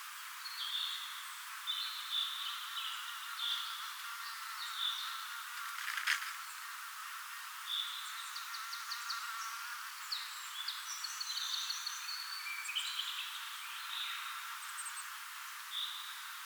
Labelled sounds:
Common Chaffinch (Fringilla coelebs)